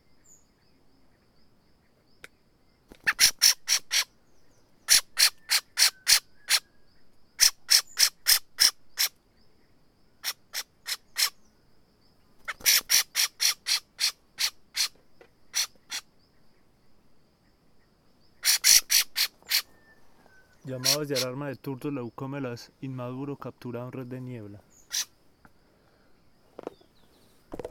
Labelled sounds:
Pale-breasted Thrush (Turdus leucomelas)
- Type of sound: distress call